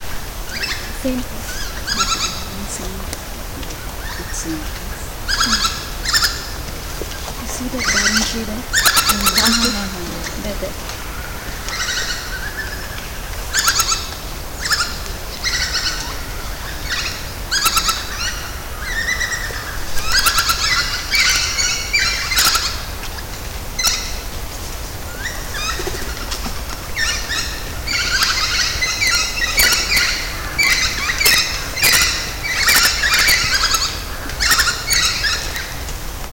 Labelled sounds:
Great Slaty Woodpecker (Mulleripicus pulverulentus)
- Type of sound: call
- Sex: female, male
- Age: adult, juvenile
- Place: Mailani Range, Nainital, Uttarakhand, India
- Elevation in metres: 550
- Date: 2020-02-08 08:13
- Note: Around 9 birds including male, females amd juveniles on a dry Acacia Tree